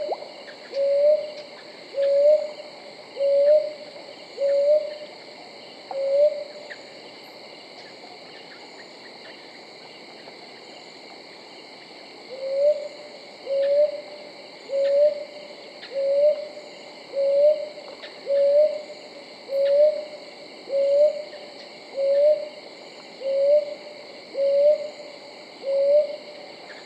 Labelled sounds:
Brown Hawk-Owl (Ninox scutulata)
- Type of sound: song